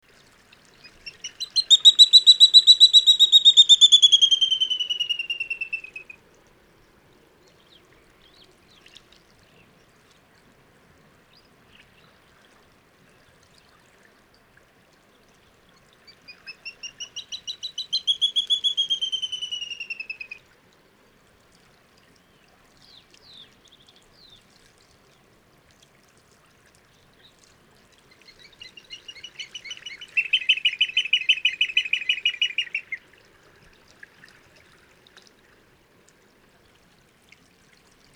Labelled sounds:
Water Thick-knee (Burhinus vermiculatus)
- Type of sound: call
- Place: Dawa River, Ethiopia
- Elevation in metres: 750
- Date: 2015-01-05 08:00
- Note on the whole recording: natural vocalization; calls from two or three birds loafing on a gravel bank of a large river